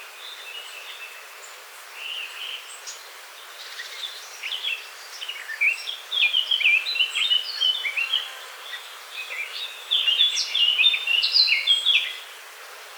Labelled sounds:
Eurasian Blackcap (Sylvia atricapilla)
- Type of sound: song